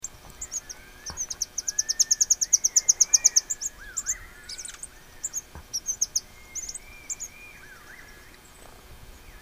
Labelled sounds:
Fire-tailed Sunbird (Aethopyga ignicauda)
- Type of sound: song
- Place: Mount Victoria, Myanmar
- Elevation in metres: 2500
- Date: 2011-01-15 12:00
- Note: the bird was in female plumage